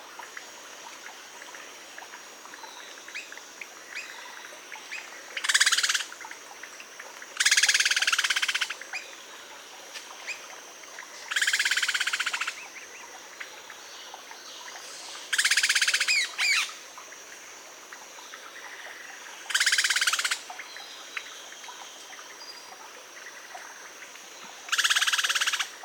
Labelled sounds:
East Amazonian Fire-eye (Pyriglena leuconota)
- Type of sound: call